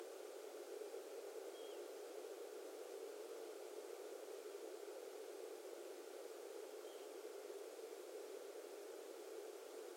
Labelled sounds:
Little Ringed Plover (Charadrius dubius)
- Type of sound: nocturnal flight call
- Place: Avignon, Vaucluse, Provence-Alpes-Côte d'Azur, France
- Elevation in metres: 20
- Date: 2020-04-08 21:08